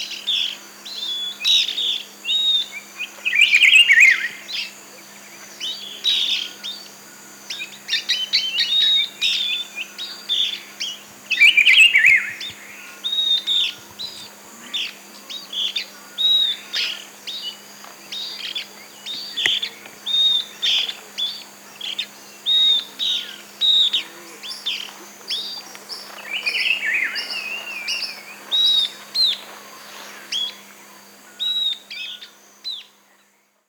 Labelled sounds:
Rufous-browed Peppershrike (Cyclarhis gujanensis)
- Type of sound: song